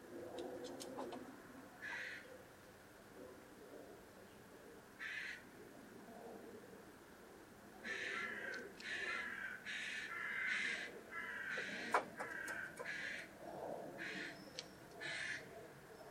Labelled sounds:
Hooded Crow (Corvus cornix)
- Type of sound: call